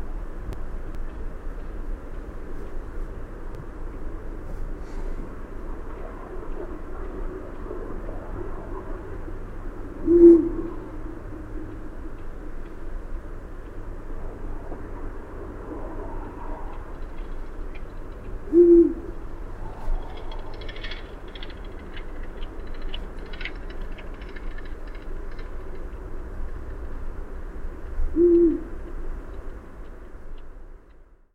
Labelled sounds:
Eurasian Eagle-Owl (Bubo bubo)